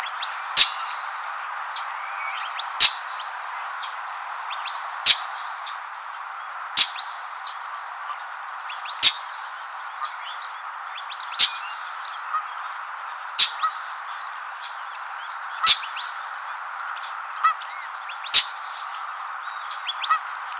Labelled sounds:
Northern Mockingbird (Mimus polyglottos)
- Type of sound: call
- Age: adult
- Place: Gilbert, Maricopa County, Arizona, United States
- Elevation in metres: 380
- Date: 2019-12-10 08:39